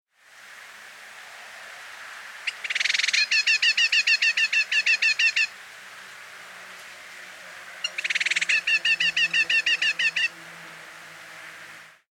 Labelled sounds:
Grass-green Tanager (Chlorornis riefferii)
- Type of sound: song
- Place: Paramo Navarco, Quindio/Tolima, Colombia
- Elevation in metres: 3200
- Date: 2010-01-03 14:00